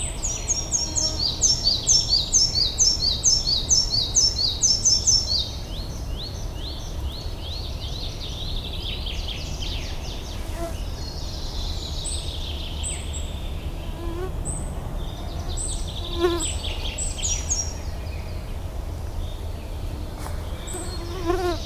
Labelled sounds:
Red-breasted Flycatcher (Ficedula parva)
- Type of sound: song